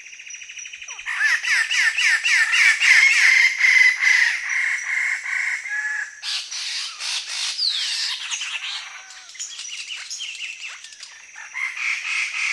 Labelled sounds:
Standardwing (Semioptera wallacii)